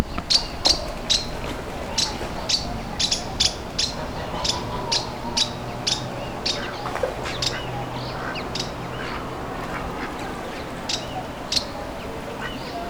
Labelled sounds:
Dark-bellied Cinclodes (Cinclodes patagonicus)
- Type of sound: call, song
- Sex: male
- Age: adult
- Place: Jardín Botánico Nacional, Viña del Mar, Chile
- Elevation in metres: 70
- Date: 2023-01-05 09:00